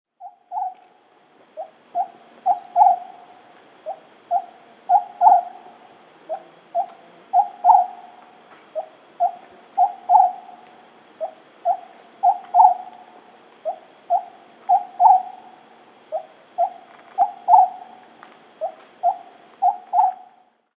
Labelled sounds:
Oriental Scops Owl (Otus sunia)
- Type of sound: call
- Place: Tmat Boey, Preah Vihear Province, Cambodia
- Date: 2005-02-26